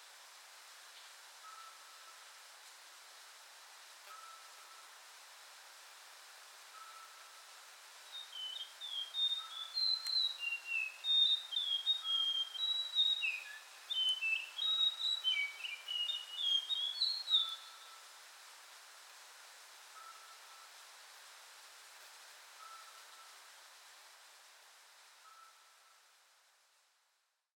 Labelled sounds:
Blue Whistling Thrush (Myophonus caeruleus)
- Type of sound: song